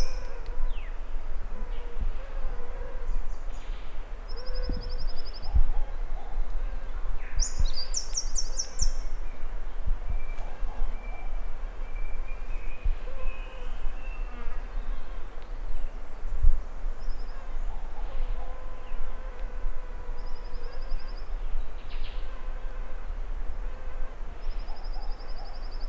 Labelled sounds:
Mistletoebird (Dicaeum hirundinaceum)
- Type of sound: song